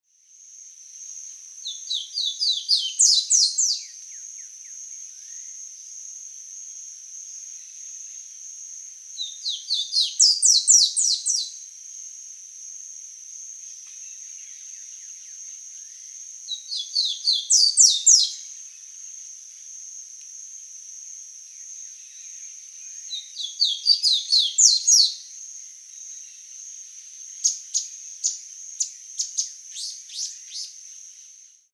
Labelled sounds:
Golden-crowned Warbler (Basileuterus culicivorus)
- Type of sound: song
- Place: Estancia Caparu, Santa Cruz, Bolivia
- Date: 2006-09-02